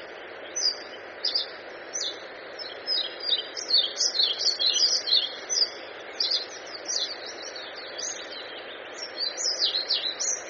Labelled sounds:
European Pied Flycatcher (Ficedula hypoleuca)
- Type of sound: song